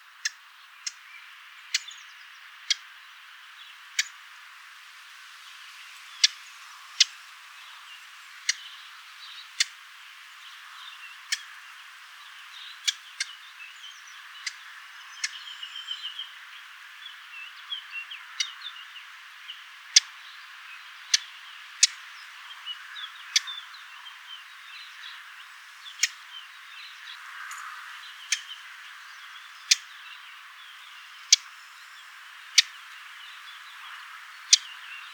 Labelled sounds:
Eastern Subalpine Warbler (Curruca cantillans)
- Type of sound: alarm call
- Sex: male
- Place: Orbetello, Provincia di Grosseto, Toscana, Italy
- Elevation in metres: 100
- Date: 2012-06-11 08:00